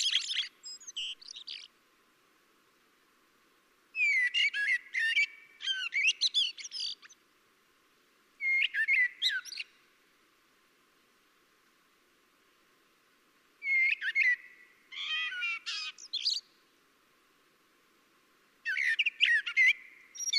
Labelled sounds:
Common Blackbird (Turdus merula)
- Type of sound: song